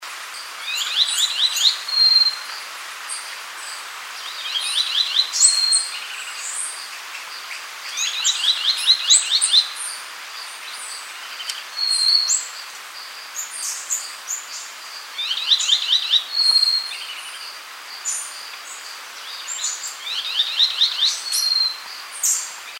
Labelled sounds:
Tawny-crowned Greenlet (Tunchiornis ochraceiceps)
- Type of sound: song
- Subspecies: bulunensis
- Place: Milpe, Pichincha, Ecuador
- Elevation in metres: 720
- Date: 2002-08-24 11:00